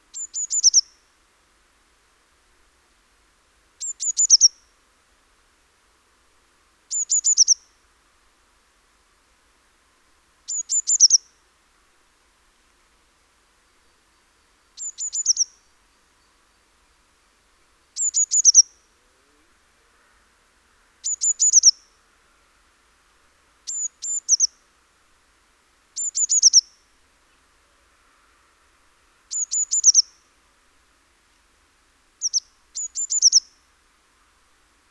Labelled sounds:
Eurasian Blue Tit (Cyanistes caeruleus)
- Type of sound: song